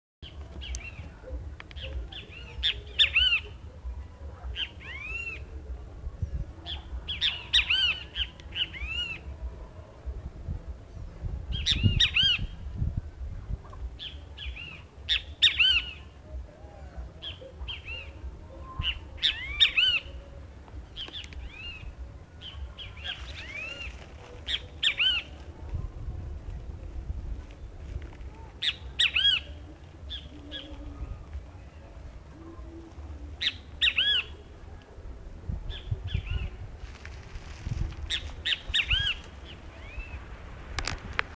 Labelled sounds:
Great Kiskadee (Pitangus sulphuratus)
- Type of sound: song
- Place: Gravado nas caatigas preservadas de Pão de Açúcar-Alagoas-Brasil, Brazil
- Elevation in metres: 600
- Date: 2012-03-11
- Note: gravado em uma caatinga preservada aos redores da minha Pão de Açúcar. Pão de Açúcar-Alagoas-Brasil